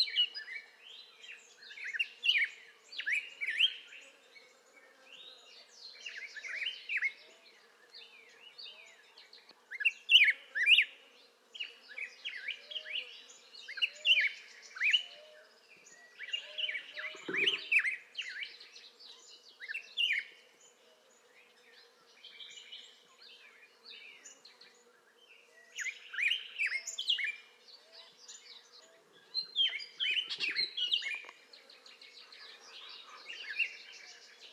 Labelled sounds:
Streak-backed Oriole (Icterus pustulatus)